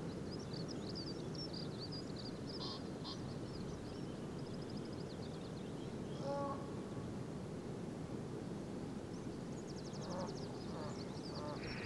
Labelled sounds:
Dunnock (Prunella modularis)
- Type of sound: song